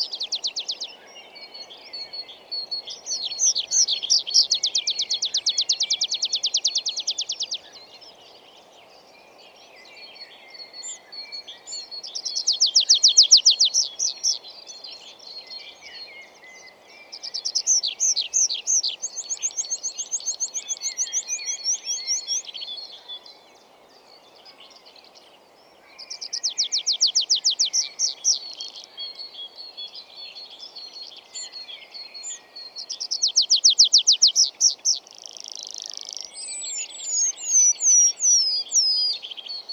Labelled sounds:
Tree Pipit (Anthus trivialis)
- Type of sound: song